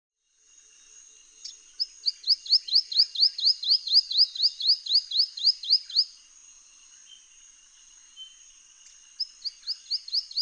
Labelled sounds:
Lemon-bellied Crombec (Sylvietta denti)
- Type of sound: song
- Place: Ebekawopa (Abrafo)--"stingless bee center" forest patch, Ghana
- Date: 2022-03-28 06:00